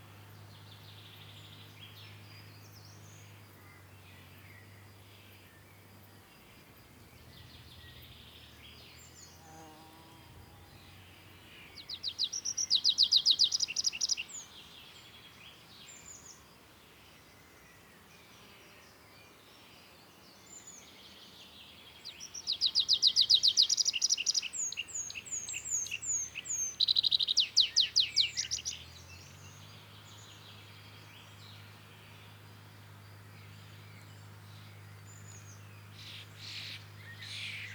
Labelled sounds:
Tree Pipit (Anthus trivialis)
- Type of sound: song